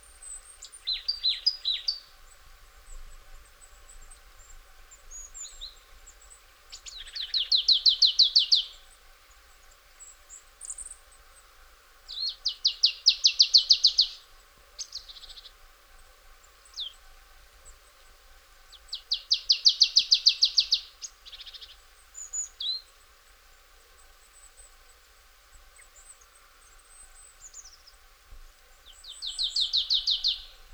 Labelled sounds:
Marsh Tit (Poecile palustris)
- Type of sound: song